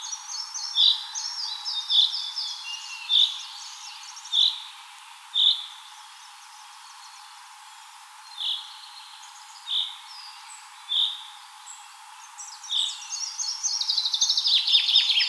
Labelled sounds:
Red-breasted Flycatcher (Ficedula parva)
- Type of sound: song